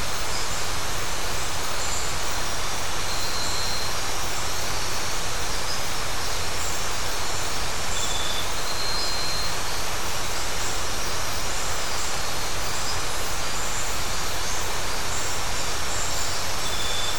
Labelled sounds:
Band-bellied Owl (Pulsatrix melanota)
- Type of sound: song